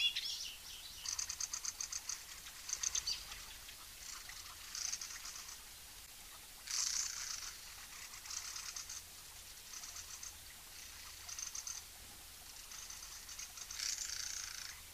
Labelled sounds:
Mistle Thrush (Turdus viscivorus)